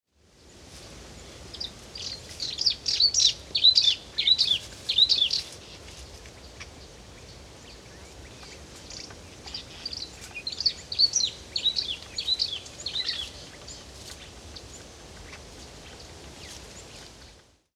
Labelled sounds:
Long-billed Crombec (Sylvietta rufescens)
- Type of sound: song
- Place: Manyeleti Game Reserve, South Africa
- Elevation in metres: 360
- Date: 2023-09-01 07:30